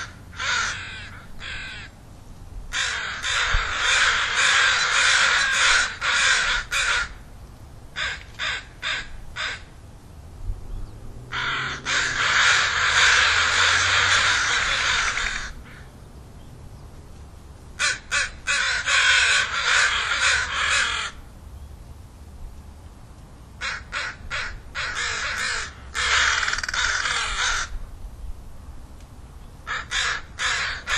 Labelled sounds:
American Crow (Corvus brachyrhynchos)
- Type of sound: call